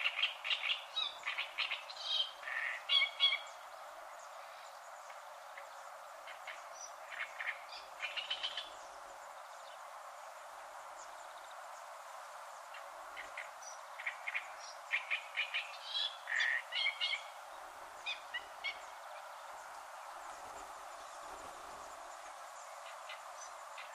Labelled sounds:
Great Reed Warbler (Acrocephalus arundinaceus)
- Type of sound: song